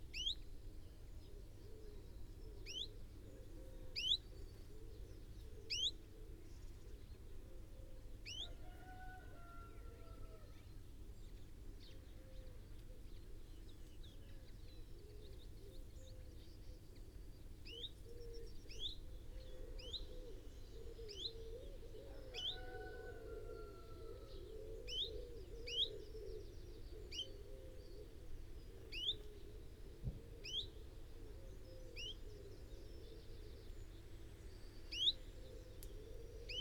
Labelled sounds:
Common Chiffchaff (Phylloscopus collybita)
- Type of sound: call
- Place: Ryedale District (near Helperthorpe), North Yorkshire, England, United Kingdom
- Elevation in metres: 80
- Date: 2016-07-16 06:48